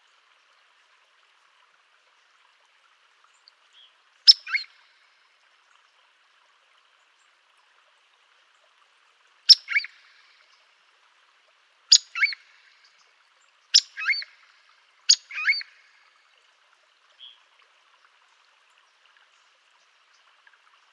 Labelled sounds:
Groove-billed Ani (Crotophaga sulcirostris)
- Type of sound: call